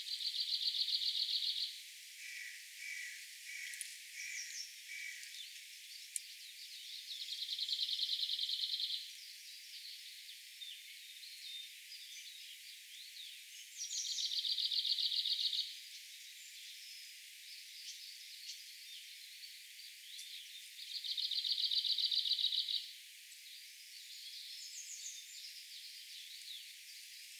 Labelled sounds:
Arctic Warbler (Phylloscopus borealis)
- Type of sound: song